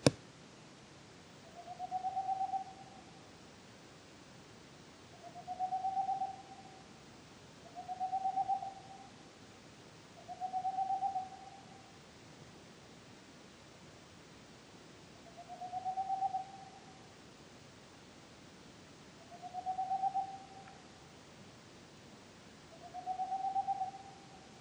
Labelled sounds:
Boreal Owl (Aegolius funereus)
- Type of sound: song